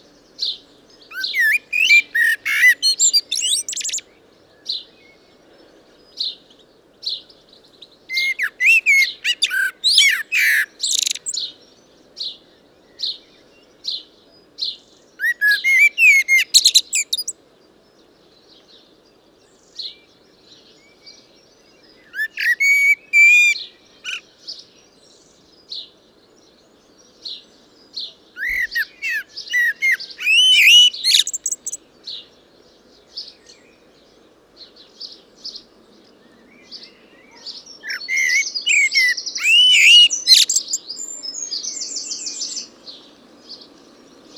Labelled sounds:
Common Blackbird (Turdus merula)
- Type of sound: song